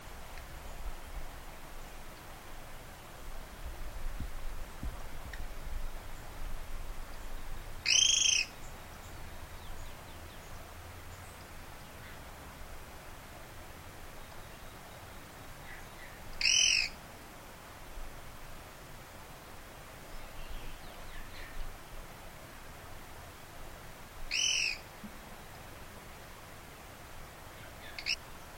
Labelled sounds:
Pale-eyed Pygmy Tyrant (Atalotriccus pilaris)
- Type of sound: song
- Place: La Playa de Belen, ANUC Los Estoraques, Sector Piritama, Norte de Santander, Colombia
- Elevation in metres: 1650
- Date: 2005-06-27 5:56
- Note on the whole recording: Mismo que XC12244